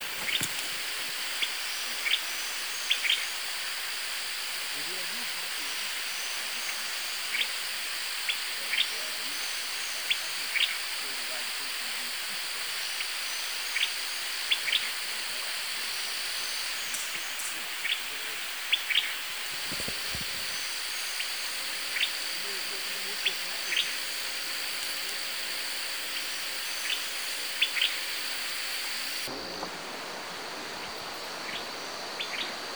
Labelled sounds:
Olivaceous Elaenia (Elaenia mesoleuca)
- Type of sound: dawn song
- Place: Estação Ecológica de Bananal, Bananal, São Paulo, Brazil
- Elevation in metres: 1400
- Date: 2012-02-20 06:10